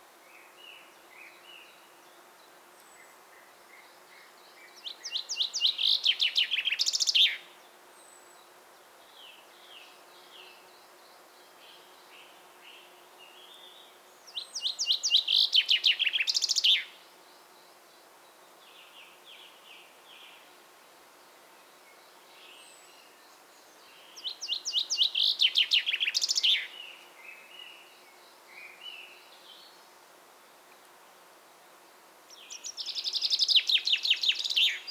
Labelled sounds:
Common Chaffinch (Fringilla coelebs)
- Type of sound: song